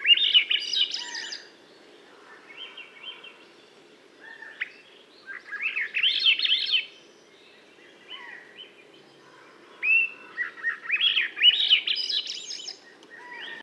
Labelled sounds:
Swainson's Thrush (Catharus ustulatus)